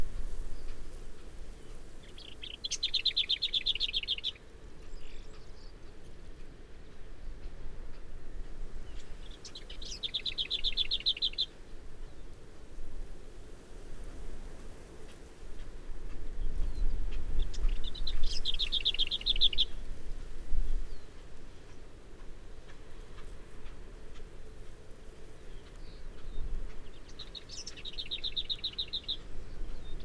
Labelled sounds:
Lesser Whitethroat (Curruca curruca)
- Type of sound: song
- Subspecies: curruca
- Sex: male
- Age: adult
- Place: Ryedale District, (near West Lutton), North Yorkshire, England, United Kingdom
- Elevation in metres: 90
- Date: 2020-05-24 07:30